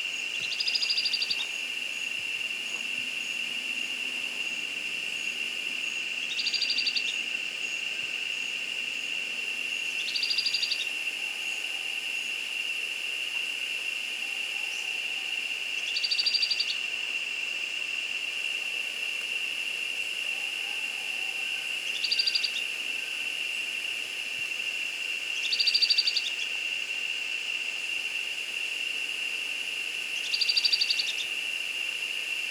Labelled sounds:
Blue-crowned Manakin (Lepidothrix coronata)
- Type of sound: call
- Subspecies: velutina
- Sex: female
- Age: adult
- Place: Carara NP Loop trail, Costa Rica
- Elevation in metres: 90
- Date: 2024-02-11 09:30